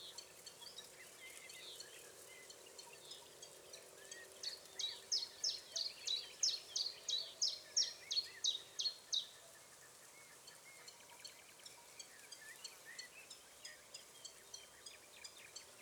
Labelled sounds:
Common Chiffchaff (Phylloscopus collybita)
- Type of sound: song